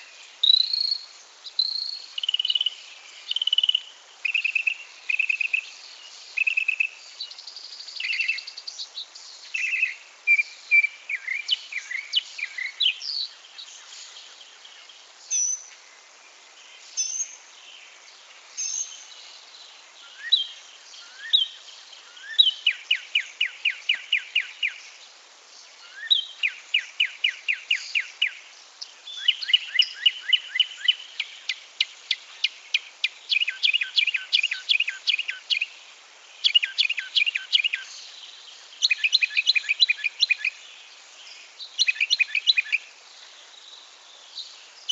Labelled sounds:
Northern Mockingbird (Mimus polyglottos)
- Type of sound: song